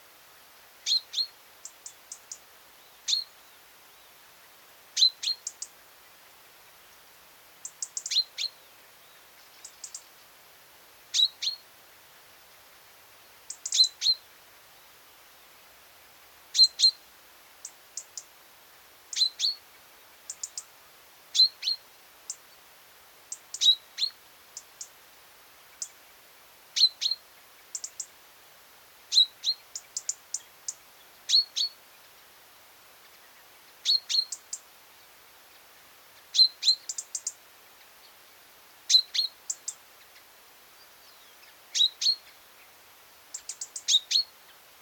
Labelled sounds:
Common Chaffinch (Fringilla coelebs)
- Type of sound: call